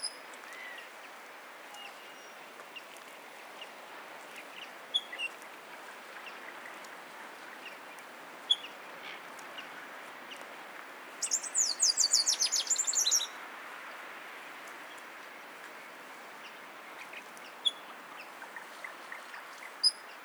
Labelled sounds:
Shiny Cowbird (Molothrus bonariensis)